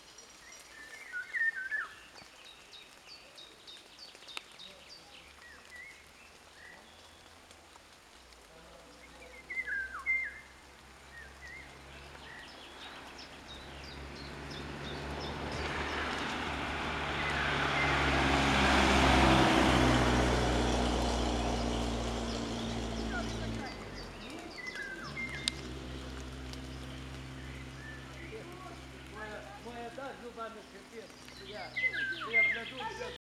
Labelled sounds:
Common Chiffchaff (Phylloscopus collybita)
- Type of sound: song